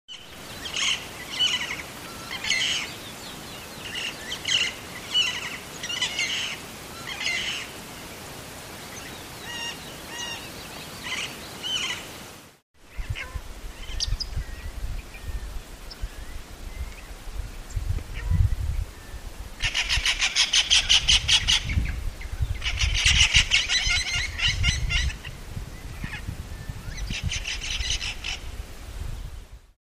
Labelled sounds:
Yucatan Amazon (Amazona xantholora)
- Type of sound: call
- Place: Lamanai Outpost Lodge, Belize
- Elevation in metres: 20
- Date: 2011-03-29
- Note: Savannah portion of the property